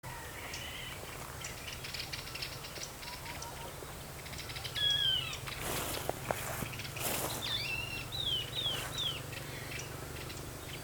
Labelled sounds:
Yellow-eyed Babbler (Chrysomma sinense)
- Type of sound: call
- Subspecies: sinense
- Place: Tatkon, Yamethin, Naypyidaw Union Territory, Myanmar
- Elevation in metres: 440
- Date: 2015-10-27 08:30